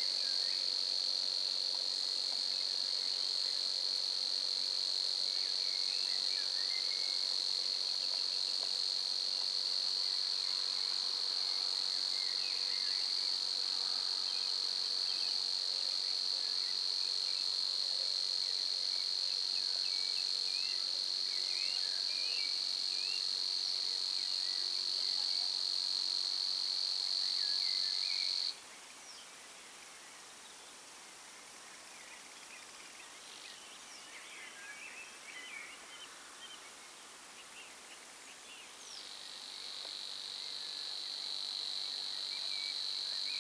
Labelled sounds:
Savi's Warbler (Locustella luscinioides)